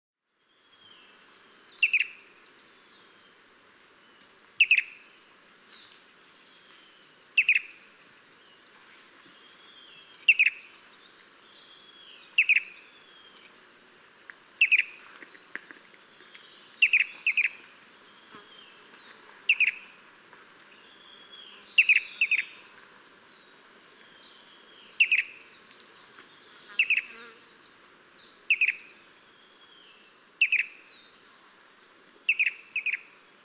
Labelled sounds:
Collared Grosbeak (Mycerobas affinis)
- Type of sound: call
- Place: NW of Pangot, Uttarakhand, India
- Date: 2019-04-12 10:00